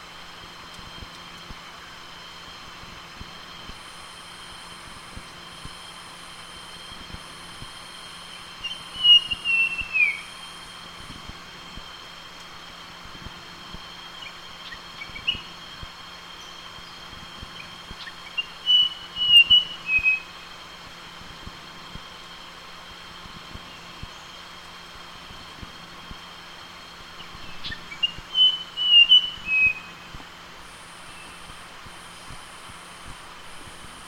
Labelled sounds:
Northern Fantail (Rhipidura rufiventris)